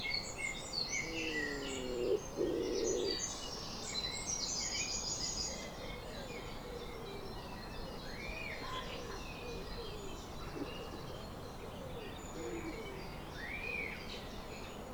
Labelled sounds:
Common Wood Pigeon (Columba palumbus)
- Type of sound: call
- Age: adult
- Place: Chilcombe, Bath, Bath and North East Somerset, England, United Kingdom
- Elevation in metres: 120
- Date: 2020-04-10 06:47
- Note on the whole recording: I call this the "nest call". Whether of not this bird is on the nest yet I do not know but they appear to give this call in locations that at the least appear suitable for nesting. Two birds were present about 5 metres up in an ivy covered ash tree in a small wood. Recorded with an Olympus LS-12 and Sennheiser ME66 handheld. EQ adjusted below 2000 Hz to remove some light traffic noise but being careful not to interfere with the target species. This can be tricky, for example at 1:59.5 there is a very low pitched and short "hoo" sound that may be from the bird but is the same frequency as road noise. There is a better recording of this difficult to capture sound on Xeno Canto in XC394504